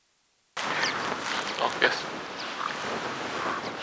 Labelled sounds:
Blyth's Pipit (Anthus godlewskii)
- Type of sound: flight call
- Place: Gmina Pobiedziska (near Pruszewiec), Poznań County, Greater Poland Voivodeship, Poland
- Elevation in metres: 100
- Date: 2023-11-27 08:00